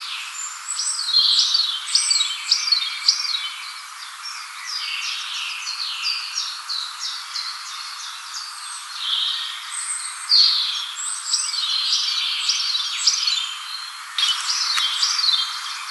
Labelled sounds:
Great Tit (Parus major)
- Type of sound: call
- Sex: male
- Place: Siebentischwald, Augsburg, Bavarian Swabia, Bavaria, Germany
- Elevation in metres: 493
- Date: 2011-04-05
- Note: "flute-trill" -- recorded in mixed forest ...it is heard mostly in late winter/early spring here: ...perhaps "lekking/play" of male Great Tit !!?